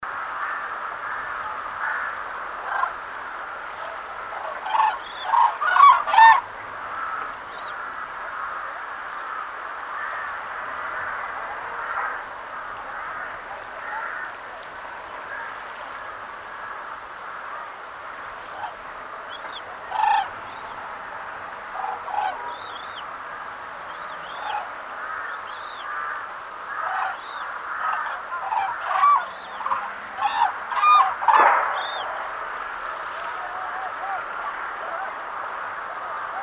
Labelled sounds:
Black-necked Crane (Grus nigricollis)
- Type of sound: flight call
- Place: Phobjika Valley, Wangdu Phodrang, Bhutan
- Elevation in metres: 2900
- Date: 2019-11-10 16:55
- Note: Two birds in an exploratory pre-roost flight, essentially retrunign to where they left off. Roost perhaps 1 km from feeding fields